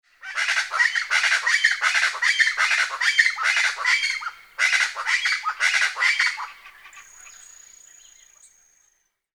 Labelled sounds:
Scaled Chachalaca (Ortalis squamata)
- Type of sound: canto
- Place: RPPN Volta Velha - Trilhas, Brazil
- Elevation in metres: 15
- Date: 2019-05-25 07:20